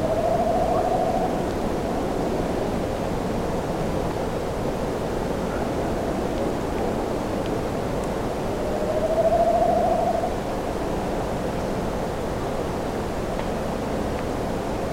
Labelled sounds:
Tawny Owl (Strix aluco)
- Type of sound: song